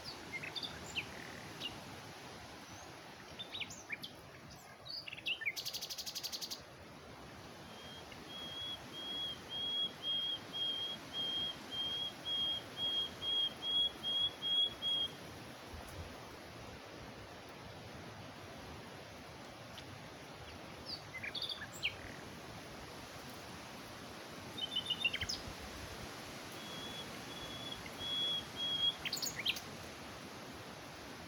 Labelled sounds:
Common Nightingale (Luscinia megarhynchos)
- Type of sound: song